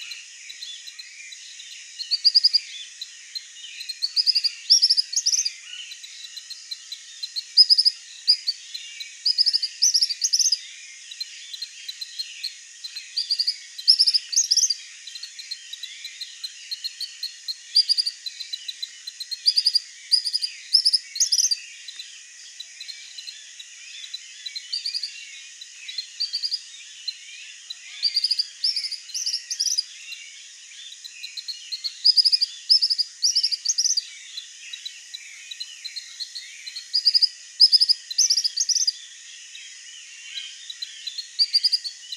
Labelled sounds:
Tropical Kingbird (Tyrannus melancholicus)
- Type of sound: dawn song